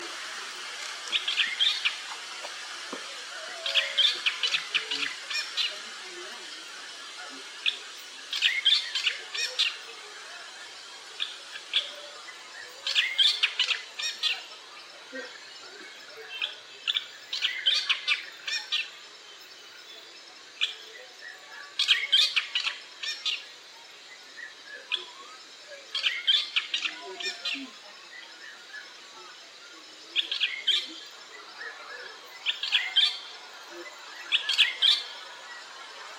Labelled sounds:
Fork-tailed Drongo (Dicrurus adsimilis)
- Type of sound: song
- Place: Mullers Mountain Lodge, Lushoto, Tanga Region, Tanzania
- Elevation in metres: 1600
- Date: 2018-12-17 18:00